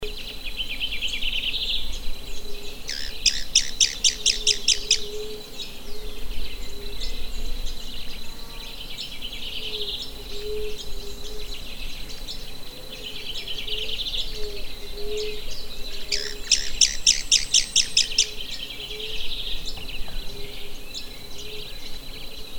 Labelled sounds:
Sclater's Tyrannulet (Phyllomyias sclateri)
- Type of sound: calls
- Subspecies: sclateri
- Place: Salta: Gallinato, 1370 m, Argentina
- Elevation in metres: 1400
- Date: 2022-12-31 06:32